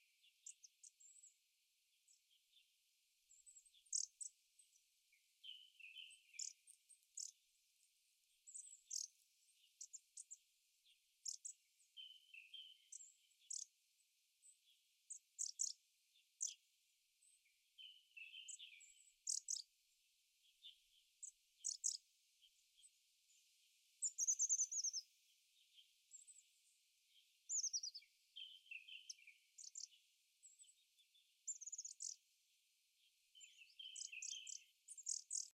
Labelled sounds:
Black-throated Bushtit (Aegithalos concinnus)